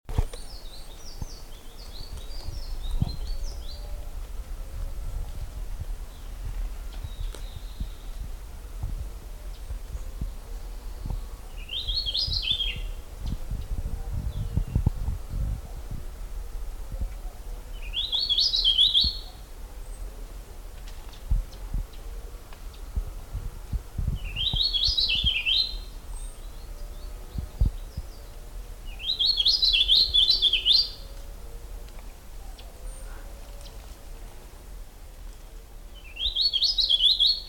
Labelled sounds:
Brown-capped Vireo (Vireo leucophrys)
- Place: SFF Iguaque, Colombia
- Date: 2001-06-09